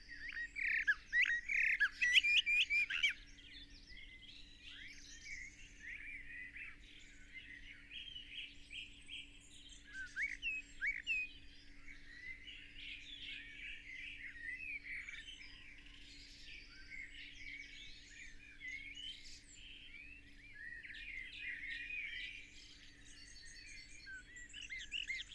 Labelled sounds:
Common Blackbird (Turdus merula)
- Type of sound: song